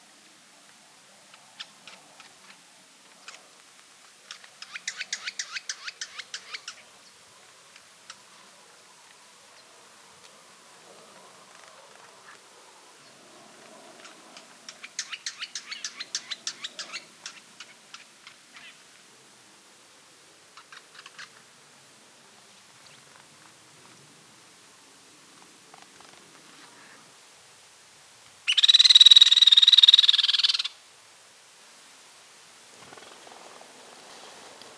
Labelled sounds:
Striped Woodpecker (Veniliornis lignarius)
- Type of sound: call, song, aggressive call, wing sound
- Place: Estero Margarita, Quilpué, Valparaíso, Chile
- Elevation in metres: 155
- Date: 2022-07-11 14:45